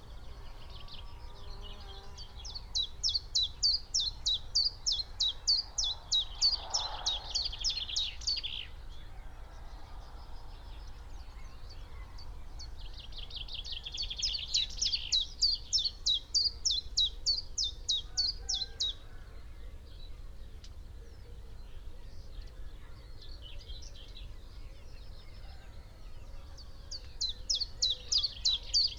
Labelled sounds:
Common Chiffchaff (Phylloscopus collybita)